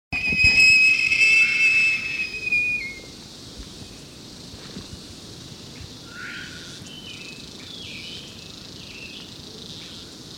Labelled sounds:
Great Black Hawk (Buteogallus urubitinga)
- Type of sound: call
- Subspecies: urubitinga
- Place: Loja: Tambo Negro 10 km E Macará, Ecuador
- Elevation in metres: 650
- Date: 1991-03-08 18:40